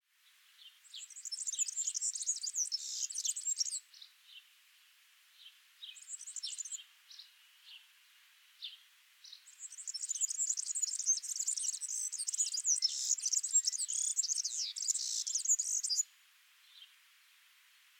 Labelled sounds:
European Serin (Serinus serinus)
- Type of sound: song
- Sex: male
- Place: Głogów (near Ruszowice), głogowski, Województwo dolnośląskie, Poland
- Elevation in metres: 100
- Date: 2022-06-26 17:45
- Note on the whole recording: garden in the city, top of the spruce, finaly fly out